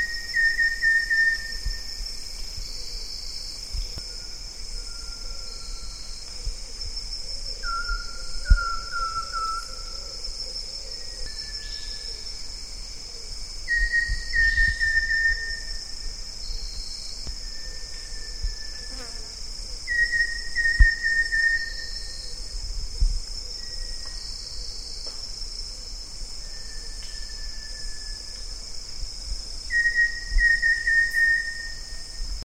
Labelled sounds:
Banded Yellow Robin (Gennaeodryas placens)